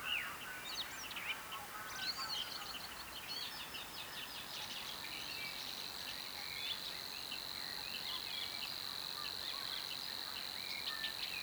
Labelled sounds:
Savi's Warbler (Locustella luscinioides)
- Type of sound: song
- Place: Huddinge, Huddinge Municipality, Stockholm County, Sweden
- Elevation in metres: 30
- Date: 2023-05-02 21:20
- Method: in the hand